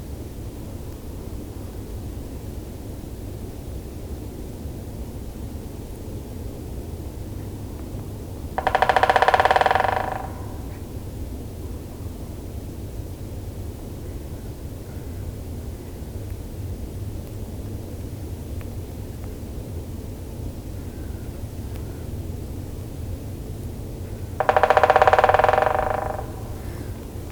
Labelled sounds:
White-backed Woodpecker (Dendrocopos leucotos)
- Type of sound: drumming